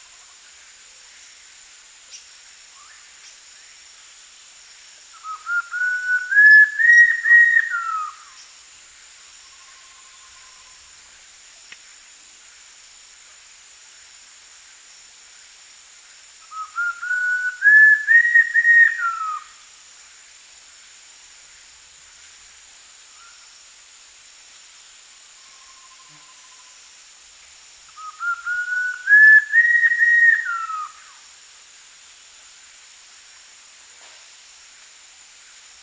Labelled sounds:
Black-throated Wren-Babbler (Turdinus atrigularis)